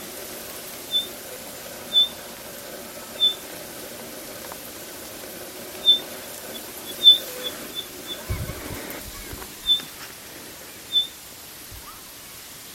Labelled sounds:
Fan-tailed Grassbird (Catriscus brevirostris)
- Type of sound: call
- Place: Butterworth, Amatole, Eastern Cape, South Africa
- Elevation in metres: 70
- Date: 2016-10-28 16:30